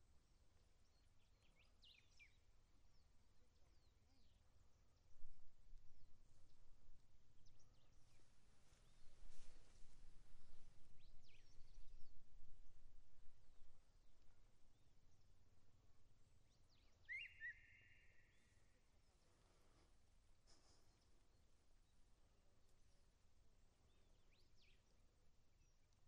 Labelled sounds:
Huayco Tinamou (Rhynchotus maculicollis)
- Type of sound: song
- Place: Corani Aqueduct Road, Cochabamba, Bolivia
- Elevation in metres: 2600
- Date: 2016-09-14 08:00